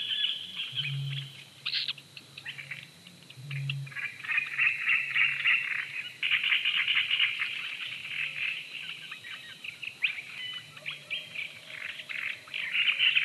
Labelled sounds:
Great Reed Warbler (Acrocephalus arundinaceus)
- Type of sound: song